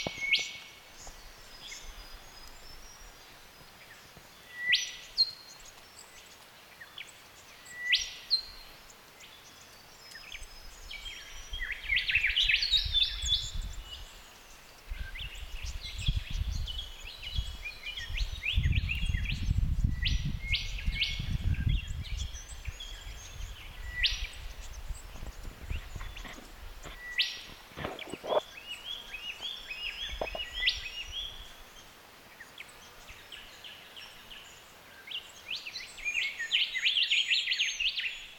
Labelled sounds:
Rufous Whistler (Pachycephala rufiventris)
- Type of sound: song
- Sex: male
- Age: adult
- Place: Lerderderg, Hepburn Shire, Victoria, Australia
- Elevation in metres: 700
- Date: 2019-11-07 12:30
- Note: Well vegetated creek gully in tall eucalyptus forest